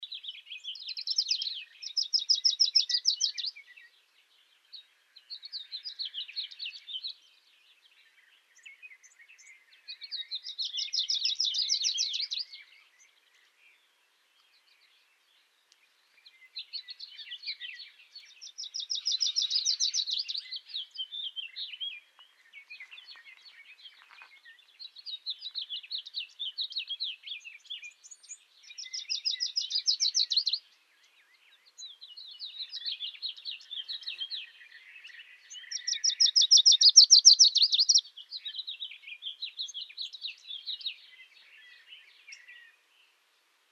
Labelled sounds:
Lucy's Warbler (Leiothlypis luciae)
- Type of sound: song
- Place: Portal, Arizona, United States
- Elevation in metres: 1400
- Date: 2015-05-02 05:35